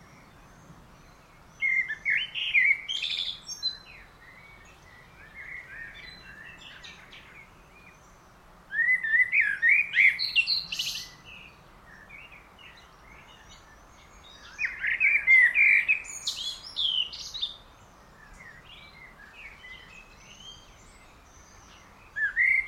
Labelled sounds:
Common Blackbird (Turdus merula)
- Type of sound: song